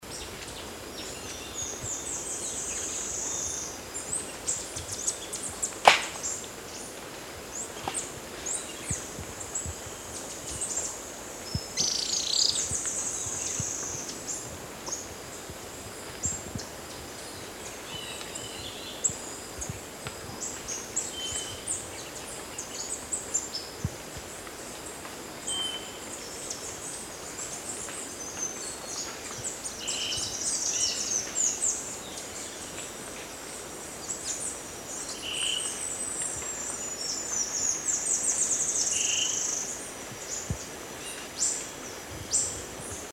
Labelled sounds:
Rufous-rumped Antwren (Euchrepomis callinota)
- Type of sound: song
- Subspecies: callinota
- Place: Napo: km 11.6 Narupa-Loreto road, Ecuador
- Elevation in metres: 1350
- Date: 2005-03-26 11:05